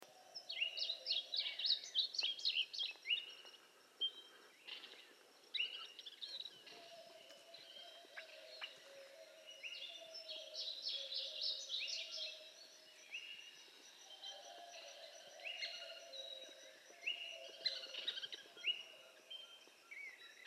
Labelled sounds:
Varied Bunting (Passerina versicolor)
- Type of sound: song
- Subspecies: dickeyae
- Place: Minas Nuevas, Álamos, Sonora, Mexico
- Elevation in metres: 400
- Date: 2019-07-22 04:58
- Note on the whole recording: bunting is part way into background for much of recording; singing at dawn; I don't think of this species as a 'dawn singer'; Arroyo Aguamarina; individual No 1 of three recorded today